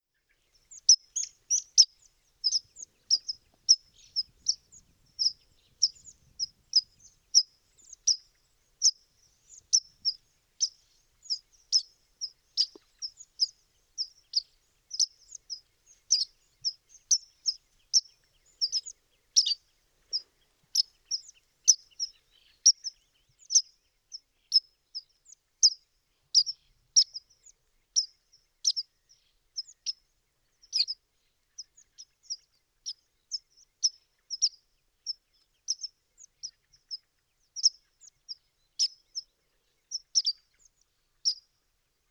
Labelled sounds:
Meadow Pipit (Anthus pratensis)
- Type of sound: alarm call, call, flight call
- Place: Särvvålen, Storsjö, Härjedalen, Sweden
- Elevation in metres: 900
- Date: 2020-07-18 07:34
- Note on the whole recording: Alpine moor. Close to a small lake. Sparsely growing birches. Bird flies to a birch and starts calling from a twig. Second bird calling in the background. Recorded: • flight call, ist ist, at 0:01.1 • one-note alarm call, chi or pi, e.g. at 0:03.9 and 0:25.6 • two-note alarm call, sitt-itt, at 0:40 • one-note alarm calls in the background, sitt, like an echo to the main bird's call, at e.g. 0:09.5. HWPB describes a short metallic chip call (with some variations) given by when breeding BWP renders pi as an alarm call when disturbed at nest For a recording with Meadow pipit alarm calls with more than one note, listen to XC578647. Other distinguishable species: • Fieldfare, Turdus pilaris, call, schack-schack-schack, at e.g. 0:21.9 [vaguely] Recording equipment: • Dodotronic Hi-sound Stereo AOL Parabolic Microphone • Olympus LS-P4 recorder